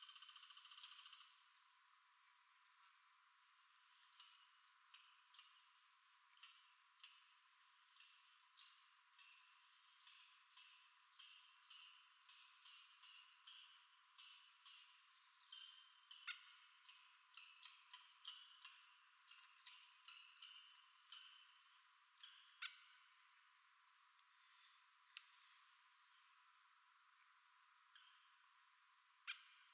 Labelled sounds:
Cooper's Hawk (Accipiter cooperii)